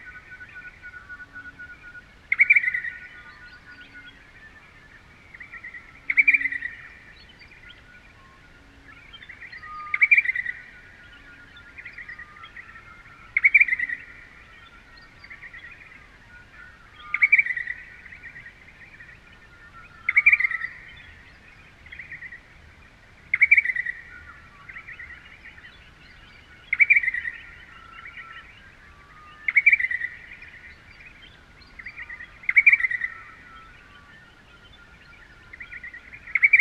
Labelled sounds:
Singing Honeyeater (Gavicalis virescens)
- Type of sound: song